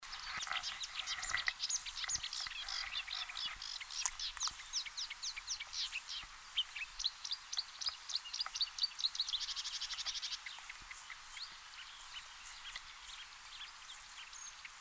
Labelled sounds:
Marsh Warbler (Acrocephalus palustris)
- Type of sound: song
- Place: Ammersee-Ammer River mouth trails, Oberbayern, Bayern, Germany
- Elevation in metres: 550
- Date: 2017-06-08 11:30